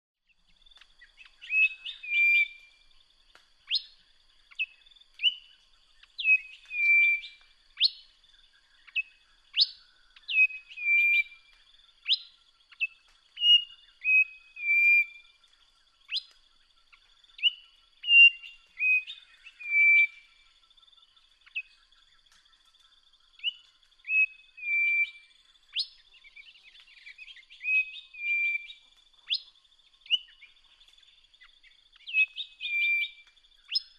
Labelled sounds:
Pale-breasted Illadopsis (Illadopsis rufipennis)
- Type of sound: song
- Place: Buhoma, Bwindi Impenetrable Forest, Uganda
- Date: 2022-06-26 08:00